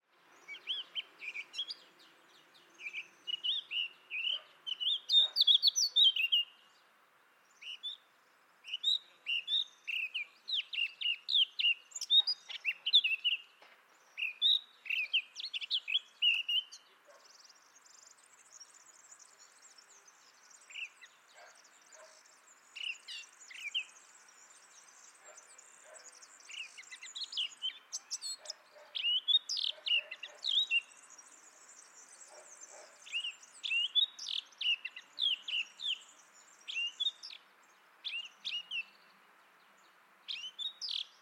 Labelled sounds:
Eurasian Blackcap (Sylvia atricapilla)
- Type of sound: song
- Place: Głogów (near Ruszowice), głogowski, Województwo dolnośląskie, Poland
- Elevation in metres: 100
- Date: 2023-05-03 16:00